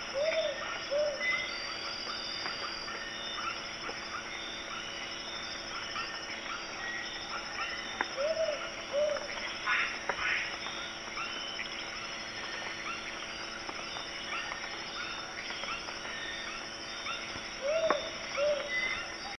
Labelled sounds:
Mindanao Hawk-Owl (Ninox spilocephala)
- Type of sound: song